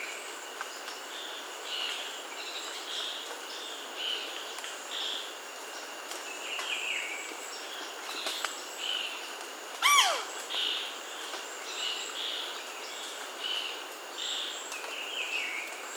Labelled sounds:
Guianan Cock-of-the-rock (Rupicola rupicola)
- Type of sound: call